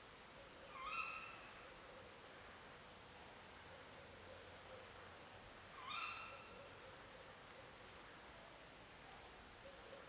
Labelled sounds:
Tawny Owl (Strix aluco)